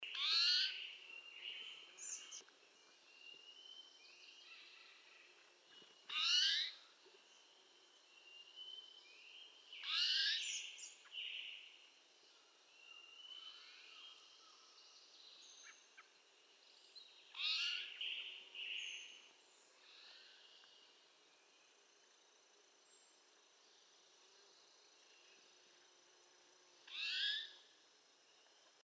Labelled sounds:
Spotted Towhee (Pipilo maculatus)
- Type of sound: call
- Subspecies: griseipygius
- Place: Mesa El Campanero, Yécora, Sonora, Mexico
- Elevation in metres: 2100
- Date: 2018-07-28 06:05
- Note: subspecies here less than certain, choice based on ranges in HBW; apparently somewhat clinal with montanus from not much farther north